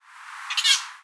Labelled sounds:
Austral Blackbird (Curaeus curaeus)
- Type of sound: call
- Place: Plaza Panama, Vitacura, Santiago, Región Metropolitana, Chile
- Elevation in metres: 750
- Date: 2017-07-24 16:30